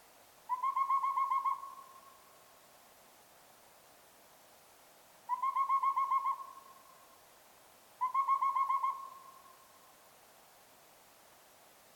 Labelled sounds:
Boreal Owl (Aegolius funereus)
- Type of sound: song